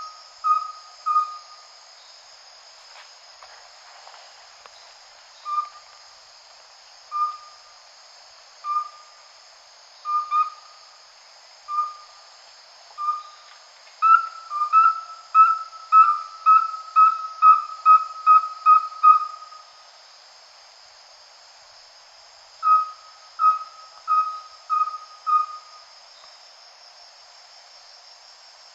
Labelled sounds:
Rusty-belted Tapaculo (Liosceles thoracicus)
- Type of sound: song